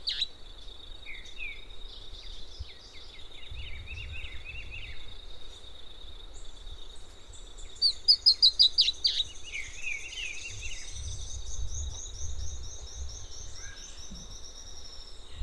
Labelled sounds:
Bertoni's Antbird (Drymophila rubricollis)
- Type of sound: song